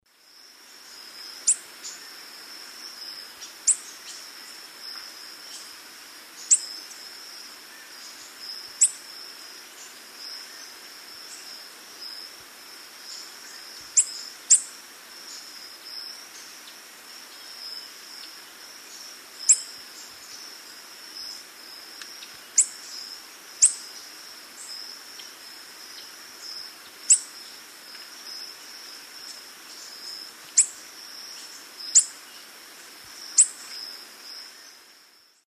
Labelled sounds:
Metallic-green Tanager (Tangara labradorides)
- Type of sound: alarm call
- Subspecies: labradorides
- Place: Carchi: Chilma Alto, Ecuador
- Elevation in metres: 2120
- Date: 2002-02-28 16:15